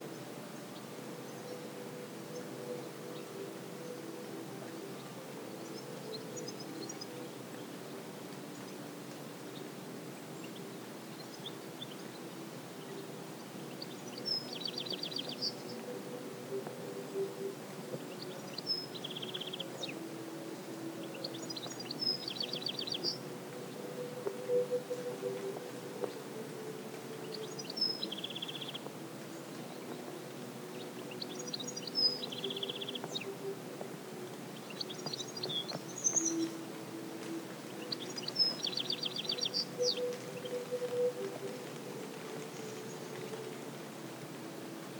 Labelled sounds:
Barn Swallow (Hirundo rustica)
- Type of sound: call, flight call, song
- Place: diedorf, kursana..domizil..'haus vinzenz'/schwaben, bayern, Germany
- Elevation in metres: 500
- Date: 2023-07-01